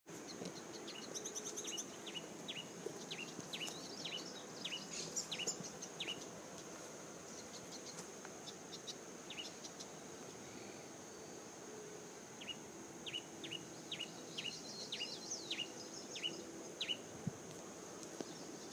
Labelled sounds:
White-lined Tanager (Tachyphonus rufus)
- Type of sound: song
- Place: Reserva Ecológica Costanera Sur, Buenos Aires, Argentina
- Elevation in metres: 0
- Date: 2015-01-15 17:00
- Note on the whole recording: Bird was singing from a perch about 30ft up in a nearby tree with a Hooded Siskin a little further up calling and maybe a few other siskins in the background. The tanager is the two-note 'che-wy' sound throughout the recording. Weather was sunny and about 85F with minimal wind